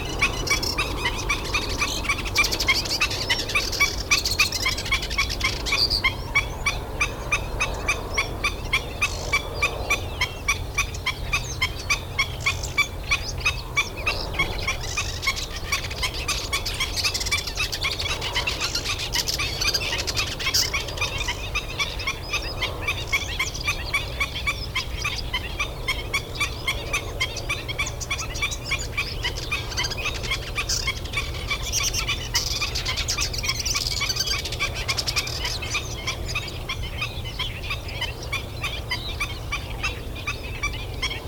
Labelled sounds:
Black-winged Stilt (Himantopus himantopus)
- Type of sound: alarm call